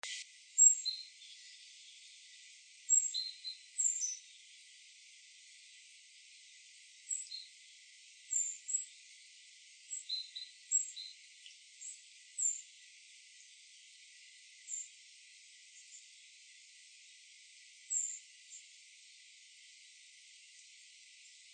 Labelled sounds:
Great Tit (Parus major)
- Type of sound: call
- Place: Augsburg, Siebenbrunn-Süd north, Germany
- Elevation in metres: 500
- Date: 2017-10-12 19:00